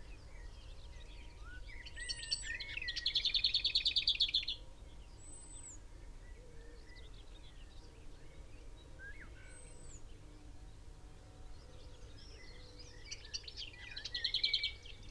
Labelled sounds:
Lesser Whitethroat (Curruca curruca)
- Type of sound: song